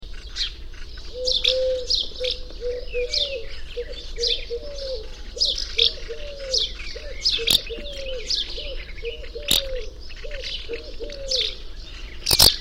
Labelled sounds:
Eurasian Collared Dove (Streptopelia decaocto)
- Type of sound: song
- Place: Auroux, Lozère, Occitanie, France
- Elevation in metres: 1100
- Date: 2018-07-15 08:00